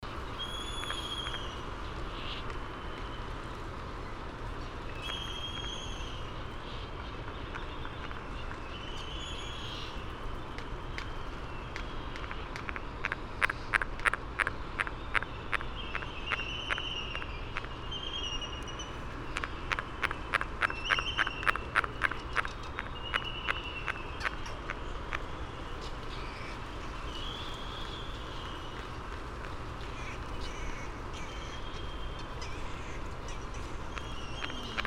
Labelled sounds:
White Tern (Gygis alba)
- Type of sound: call
- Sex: female, male
- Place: Sand Island Midway Atoll, United States
- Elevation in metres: 10
- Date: 2012-03-18 05:56
- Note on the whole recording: White tern soundscape ... parabolic ... very windy